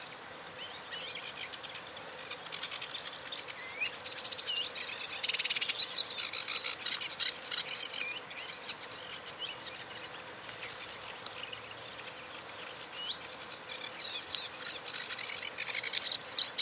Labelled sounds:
Sedge Warbler (Acrocephalus schoenobaenus)
- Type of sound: song